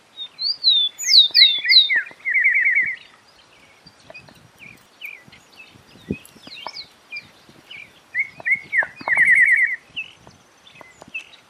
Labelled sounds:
Blue-grey Saltator (Saltator coerulescens)
- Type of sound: song
- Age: adult
- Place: Parque Estadual do Esphinillo Barra do Quaraí, Brazil
- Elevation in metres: 70
- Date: 2021-11-02 17:34